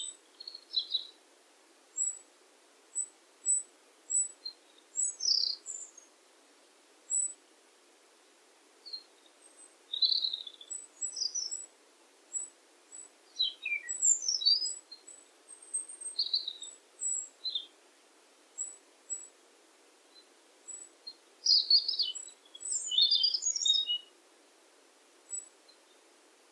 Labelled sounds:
European Robin (Erithacus rubecula)
- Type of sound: song